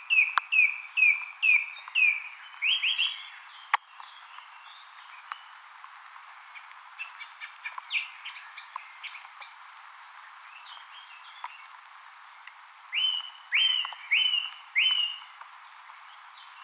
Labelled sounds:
Song Thrush (Turdus philomelos)
- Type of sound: song